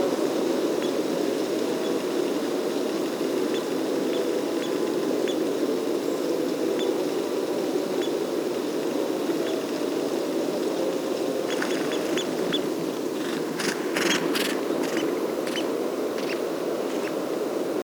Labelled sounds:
Parrot Crossbill (Loxia pytyopsittacus)
- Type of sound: flight call
- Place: Südheide, Niedersachsen, Germany
- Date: 2018-02-09
- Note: 2CY, M